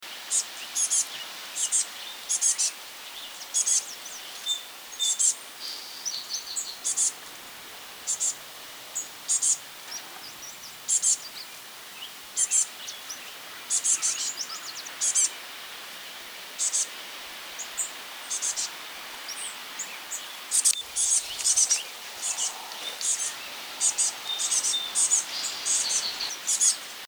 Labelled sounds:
Chestnut-backed Chickadee (Poecile rufescens)
- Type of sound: song
- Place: Andrew Molera Park (near Big Sur), Monterey County, California, United States
- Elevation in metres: 30
- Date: 2015-05-18 06:12